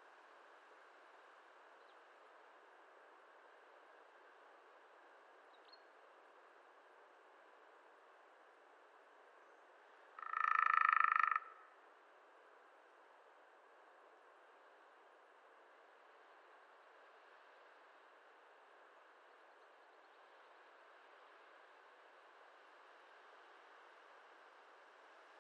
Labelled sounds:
Hairy Woodpecker (Leuconotopicus villosus)
- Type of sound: drumming